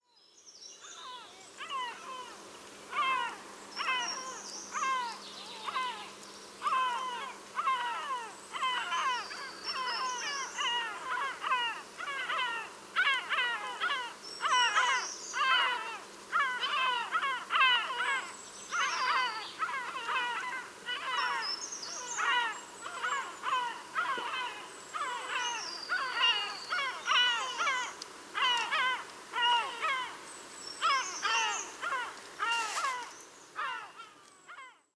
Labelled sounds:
Yellow-legged Gull (Larus michahellis)
- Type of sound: call
- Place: river Rhone, France
- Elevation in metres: 135
- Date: 2003-09-03 12:00